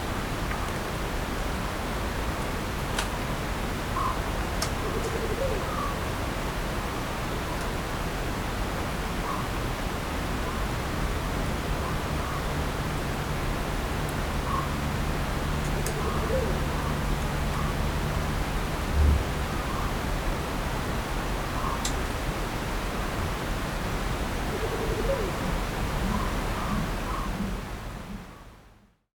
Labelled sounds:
Southern White-faced Owl (Ptilopsis granti)
- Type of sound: song